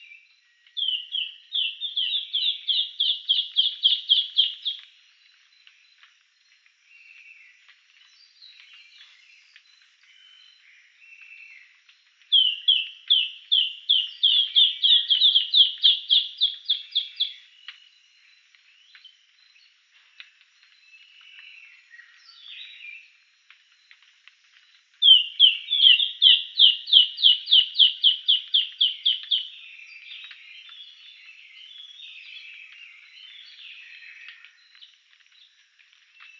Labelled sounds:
Bare-crowned Antbird (Gymnocichla nudiceps)
- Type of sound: song
- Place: San Francisco, Antioquia (Reserva Río Claro), Colombia
- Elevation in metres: 320
- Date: 2017-01-02 07:00